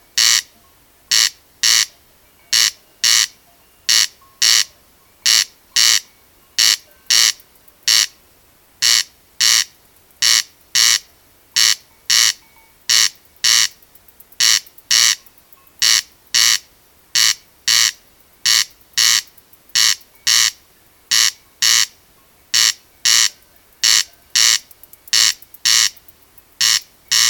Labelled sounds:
Corn Crake (Crex crex)
- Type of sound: song